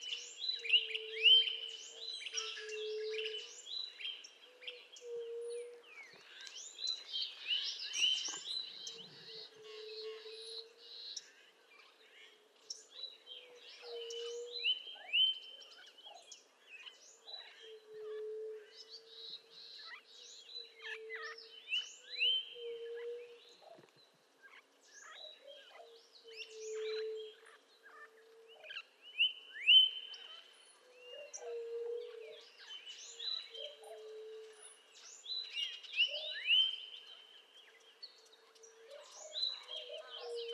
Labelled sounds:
Cinnamon-bellied Saltator (Saltator grandis)
- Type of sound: song